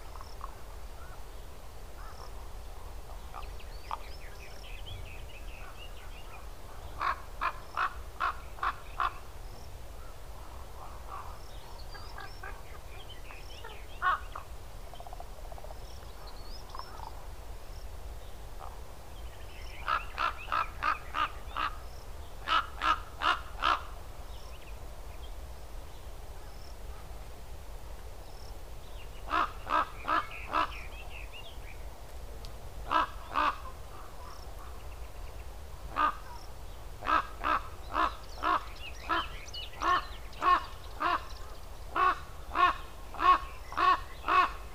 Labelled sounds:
Northern Raven (Corvus corax)
- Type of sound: song